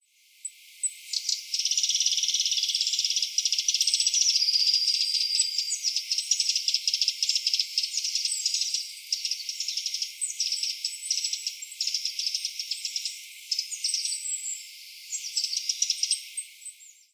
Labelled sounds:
Eurasian Wren (Troglodytes troglodytes)
- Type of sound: alarm call
- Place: Germany Riesewohld, Ditrhmarschen, Schleswig-Holstein, Germany
- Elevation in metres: 50
- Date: 2008-03-27 10:11